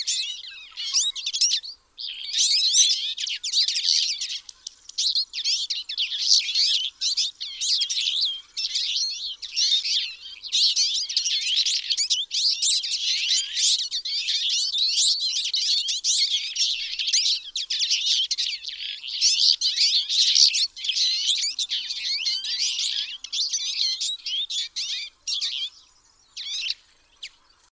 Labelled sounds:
Twite (Linaria flavirostris)
- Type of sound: song